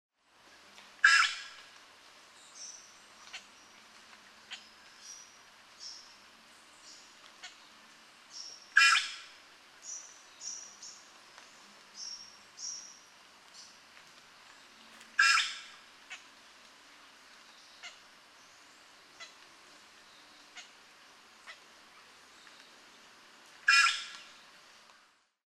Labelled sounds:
Bornean Treepie (Dendrocitta cinerascens)